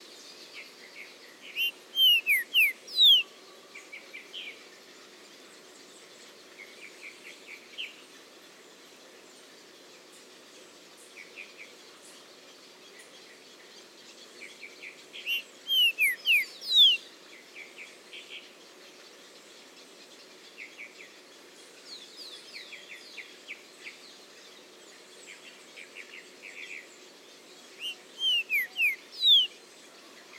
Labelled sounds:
Lesser Antillean Saltator (Saltator albicollis)
- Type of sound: song
- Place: Castries, St. Lucia, St Lucia
- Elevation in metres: 20
- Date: 2005-07-04 08:00